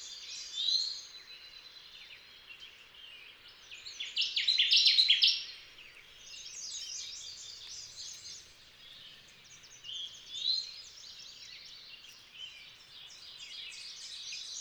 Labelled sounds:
Connecticut Warbler (Oporornis agilis)